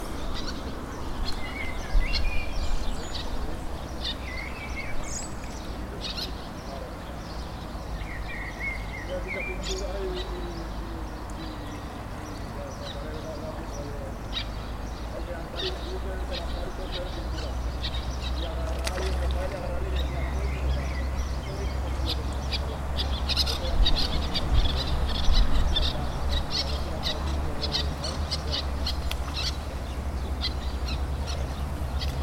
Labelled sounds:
Little Tern (Sternula albifrons)
- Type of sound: call
- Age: adult
- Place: Gola del Pujol (near València), Valencia, Comunidad Valenciana, Spain
- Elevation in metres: 0
- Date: 2022-06-04 16:30
- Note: No modification. Several Little Terns were flying about and dropping into the water for fish